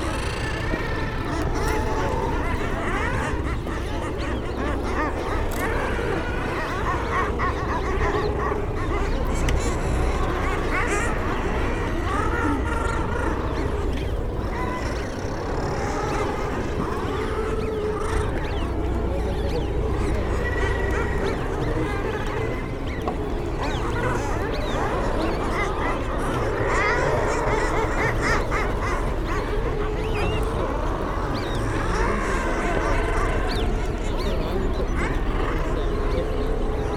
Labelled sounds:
Common Murre (Uria aalge)